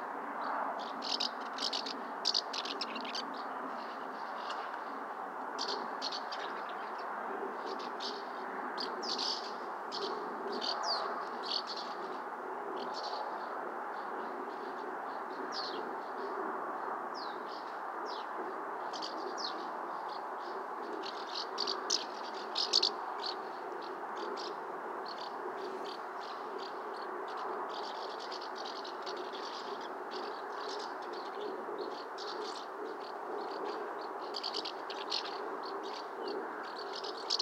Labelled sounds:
Common House Martin (Delichon urbicum)
- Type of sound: flight call